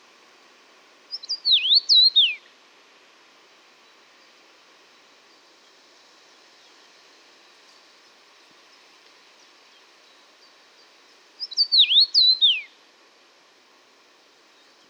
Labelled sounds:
Common Rosefinch (Carpodacus erythrinus)
- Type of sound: song
- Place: Tähtvere Parish, Tartu maakond, Estonia
- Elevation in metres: 30
- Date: 2020-07-04 21:00